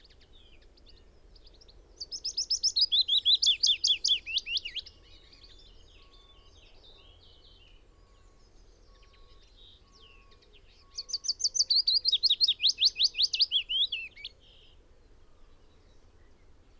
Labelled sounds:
Willow Warbler (Phylloscopus trochilus)
- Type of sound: song